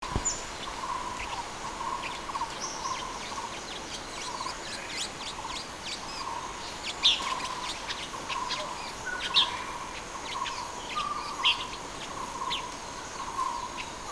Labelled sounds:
Blue-winged Minla (Actinodura cyanouroptera)
- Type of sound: call
- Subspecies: sordidior
- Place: Bukit Fraser, border of Pahang and Selangor, Malaysia
- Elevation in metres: 1270
- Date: 2009-09-25 15:30
- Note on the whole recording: Now in genus Siva